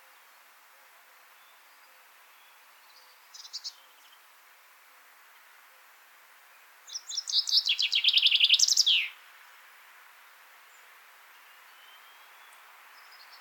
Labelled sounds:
Common Chaffinch (Fringilla coelebs)
- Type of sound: song